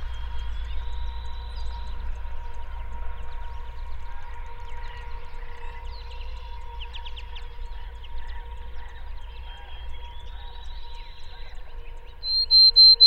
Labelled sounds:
Field Sparrow (Spizella pusilla)
- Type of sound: song